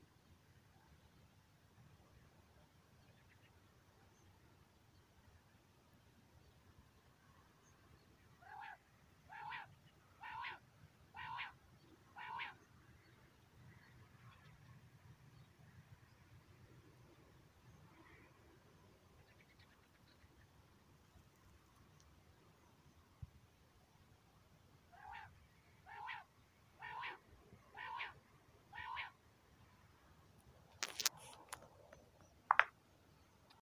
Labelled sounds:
Common Quail (Coturnix coturnix)